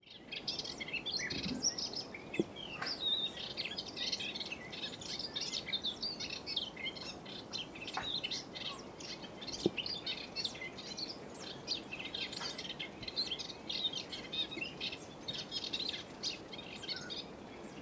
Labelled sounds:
Melodious Warbler (Hippolais polyglotta)
- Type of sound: song
- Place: Quinta do Marim, Olhão, Faro, Portugal
- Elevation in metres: 10
- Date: 2023-04-17 16:28